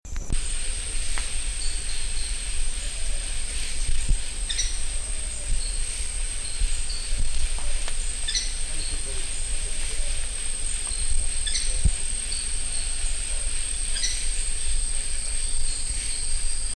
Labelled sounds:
White-bellied Tody-Tyrant (Hemitriccus griseipectus)
- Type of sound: song
- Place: Cocha Camungo, Blanquillo, Madre de Dios, Peru
- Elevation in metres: 280
- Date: 2005-10-28 11:15
- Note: 10 mins after playback